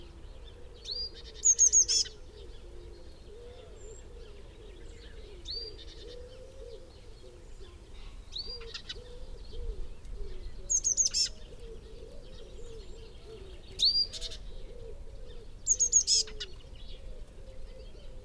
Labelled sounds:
Great Tit (Parus major)
- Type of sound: call
- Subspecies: newtoni
- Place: Ryedale District (near Helperthorpe), North Yorkshire, England, United Kingdom
- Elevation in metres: 06
- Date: 2019-03-09 07:16
- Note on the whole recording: Great tit call ... not filtered ... lavalier mics clipped to hedge ... background noise ... call change 1:09